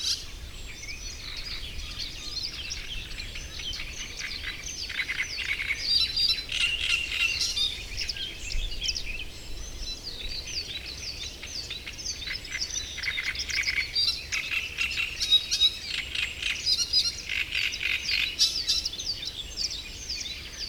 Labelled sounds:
Great Reed Warbler (Acrocephalus arundinaceus)
- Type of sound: song